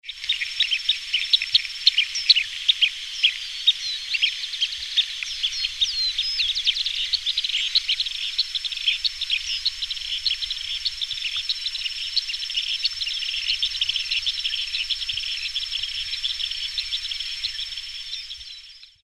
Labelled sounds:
Collared Plover (Charadrius collaris)
- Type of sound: call
- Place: Isla Irupe, San Javier, Santa Fe, Argentina
- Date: 2006-12-16